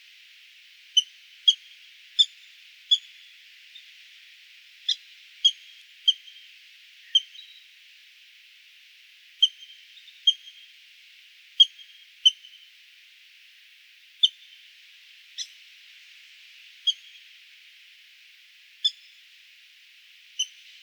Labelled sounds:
Water Rail (Rallus aquaticus)